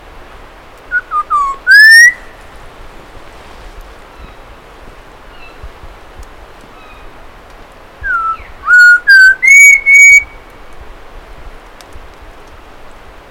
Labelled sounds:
Greater Ground Robin (Amalocichla sclateriana)
- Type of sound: song
- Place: near Lake Habbema, Snow Mountains, Papua, Indonesia
- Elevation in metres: 2800
- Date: 2017-10-14 06:30
- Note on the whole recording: Ibele trail